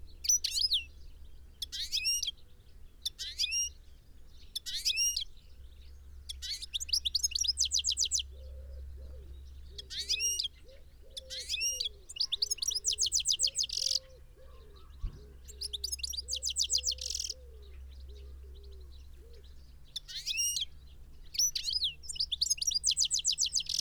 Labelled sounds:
European Goldfinch (Carduelis carduelis)